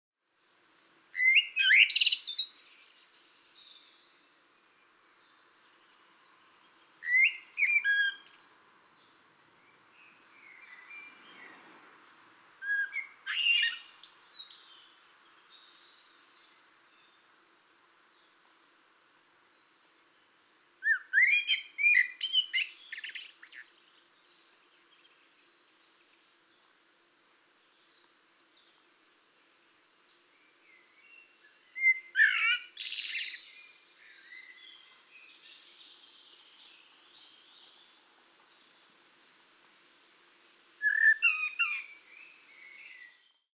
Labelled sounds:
Common Blackbird (Turdus merula)
- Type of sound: song
- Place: Madeira, Madeira, Portugal
- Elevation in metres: 1300
- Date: 2017-06-05 12:00